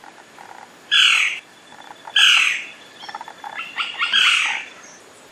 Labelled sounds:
Green-barred Woodpecker (Colaptes melanochloros)
- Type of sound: song
- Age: adult
- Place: Taquaral de Goiás, Taquaral de Goiás, Goiás, Brazil
- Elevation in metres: 750
- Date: 2022-06-26 7:40